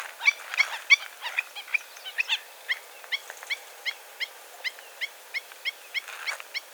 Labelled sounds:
Black-necked Stilt (Himantopus mexicanus)
- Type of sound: call
- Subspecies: mexicanus
- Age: adult
- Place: Ahome, Sinaloa, Mexico
- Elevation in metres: 20
- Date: 2020-06-04 07:00